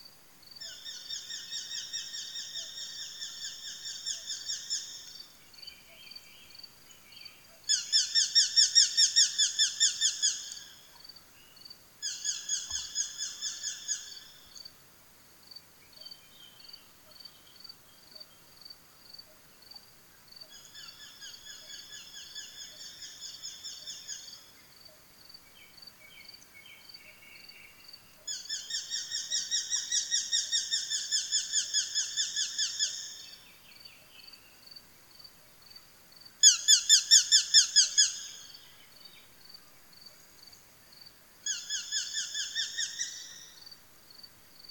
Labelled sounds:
Eurasian Hobby (Falco subbuteo)
- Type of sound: flight call
- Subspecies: subbuteo
- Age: adult
- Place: SE Lüttichau (near Königsbrück), Saxony, Germany
- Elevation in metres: 170
- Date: 2023-06-07 21:02